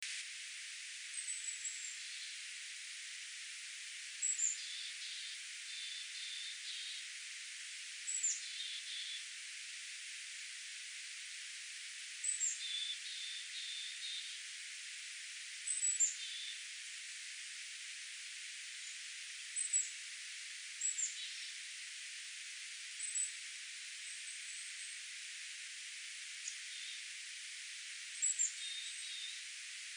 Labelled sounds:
Willow Tit (Poecile montanus)
- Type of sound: call
- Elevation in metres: 500
- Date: 2016-10-27 19:00